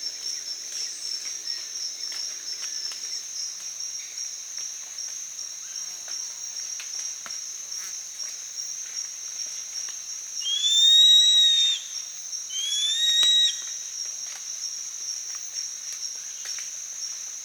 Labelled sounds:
Mantled Hawk (Pseudastur polionotus)
- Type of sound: song